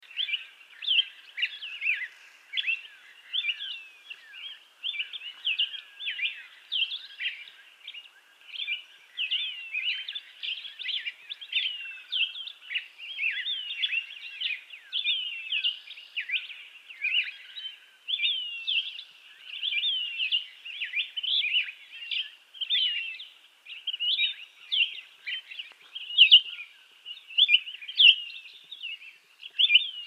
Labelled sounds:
Black-headed Grosbeak (Pheucticus melanocephalus)
- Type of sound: dawn song
- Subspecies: maculatus
- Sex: male
- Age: adult
- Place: Mike's Sky Rancho, Sierra San Pedro Martir, Baja California, Mexico
- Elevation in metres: 1200
- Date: 2021-05-18 05:10
- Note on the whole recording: not seen; singing from Adenostoma chaparral above the riparian; another one off to the side (this as No 1, the next as No 2, XC661854, off to the side here)